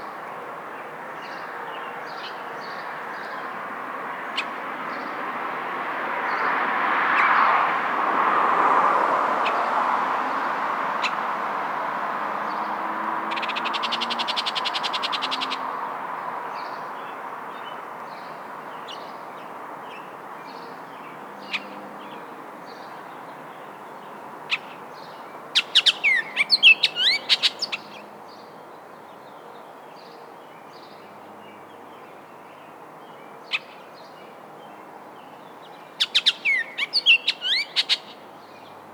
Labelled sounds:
Bullock's Oriole (Icterus bullockii)